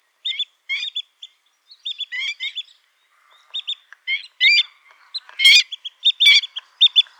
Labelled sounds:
Black-winged Stilt (Himantopus himantopus)
- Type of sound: call
- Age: juvenile
- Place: Vauvert, Gard, Occitanie, France
- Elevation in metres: 0
- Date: 2017-07-29 08:00